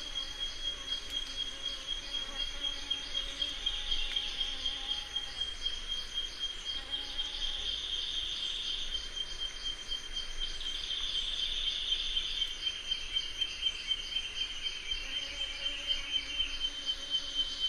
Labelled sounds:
Olive-green Camaroptera (Camaroptera chloronota)